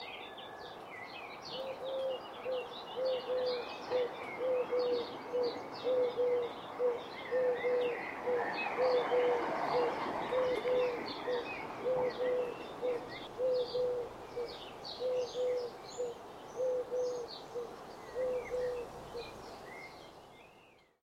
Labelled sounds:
Eurasian Collared Dove (Streptopelia decaocto)
- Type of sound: song
- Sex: male
- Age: adult
- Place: Poitiers, Vienne, Nouvelle-Aquitaine, France
- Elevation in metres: 110
- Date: 2019-05-30 11:00